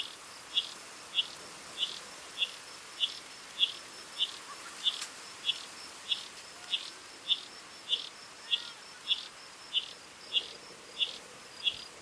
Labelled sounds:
Neddicky (Cisticola fulvicapilla)
- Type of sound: call